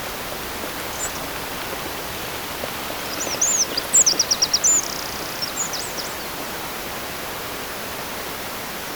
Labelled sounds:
Eurasian Wren (Troglodytes troglodytes)
- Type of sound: song
- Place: Estaca de Bares, A Coruña, Galicia, Spain
- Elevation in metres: 30
- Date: 2020-10-12 12:00
- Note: Zona con cobertura densa de helechos y otros arbustos en las inmediaciones del cabo